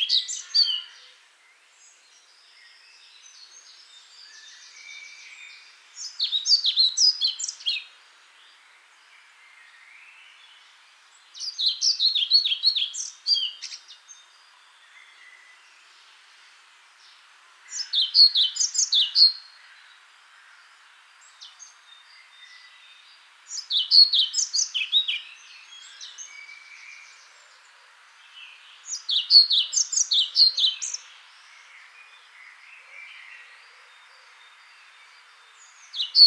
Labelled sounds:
European Pied Flycatcher (Ficedula hypoleuca)
- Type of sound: song